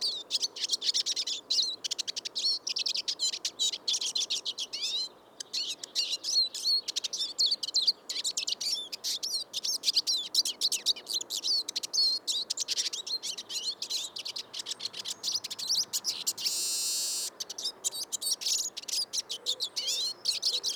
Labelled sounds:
Eurasian Siskin (Spinus spinus)
- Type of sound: song